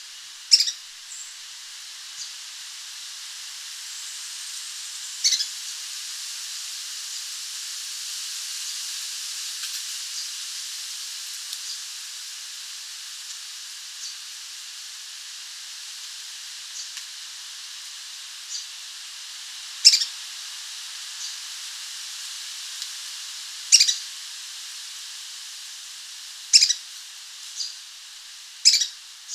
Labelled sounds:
Stub-tailed Spadebill (Platyrinchus cancrominus)
- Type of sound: call
- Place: Chemuyil predio el venado Tulum, Quintana Roo, Mexico
- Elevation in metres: 10
- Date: 2018-12-03 11:00